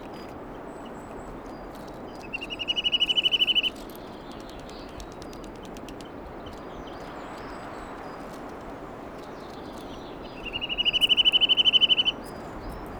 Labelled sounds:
Corsican Nuthatch (Sitta whiteheadi)
- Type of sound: song